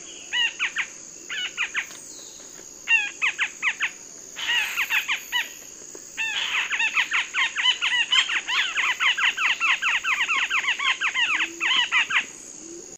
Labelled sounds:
Biak Paradise Kingfisher (Tanysiptera riedelii)
- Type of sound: call